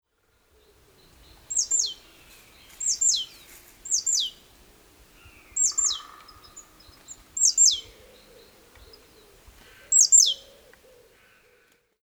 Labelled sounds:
Great Tit (Parus major)
- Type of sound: call
- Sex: male
- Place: Naturpark Stromberg-Heuchelberg, Baden-Württemberg, Germany
- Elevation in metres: 280
- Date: 2015-03-08
- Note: Calls while having a closer look at me. Noon